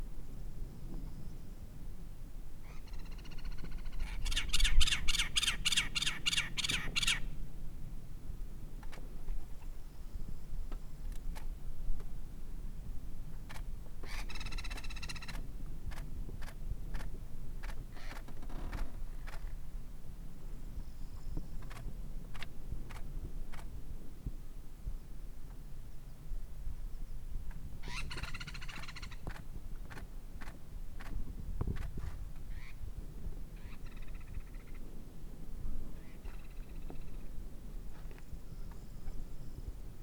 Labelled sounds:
Great Spotted Cuckoo (Clamator glandarius)
- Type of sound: call, flight call
- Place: Santana de Cambas, Mértola, Beja, Portugal
- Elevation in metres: 100
- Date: 2019-03-08 16:30
- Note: There are camera shutter clicks in the recording